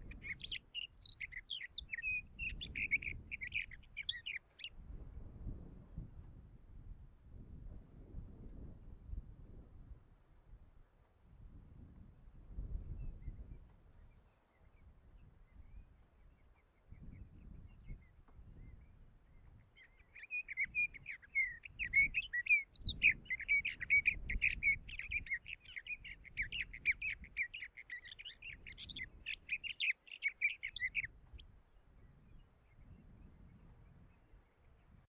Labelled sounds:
Sage Thrasher (Oreoscoptes montanus)
- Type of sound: song